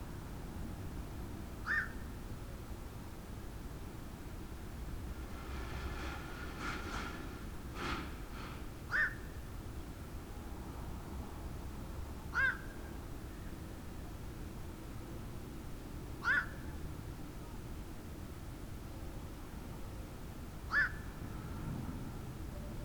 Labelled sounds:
Black-crowned Night Heron (Nycticorax nycticorax)
- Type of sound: nocturnal flight call
- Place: Leno, Provincia di Brescia, Lombardia, Italy
- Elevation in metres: 70
- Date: 2022-03-29 21:30